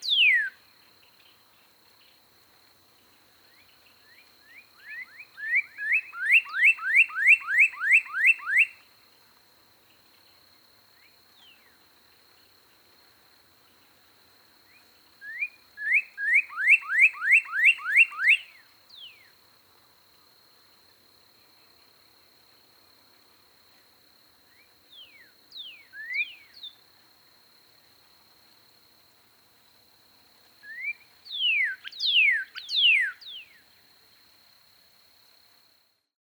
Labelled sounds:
Northern Cardinal (Cardinalis cardinalis)